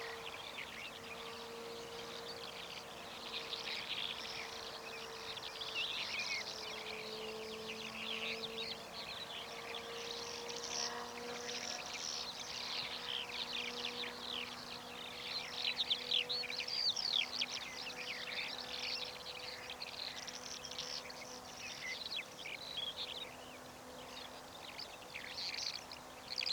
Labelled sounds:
Calandra Lark (Melanocorypha calandra)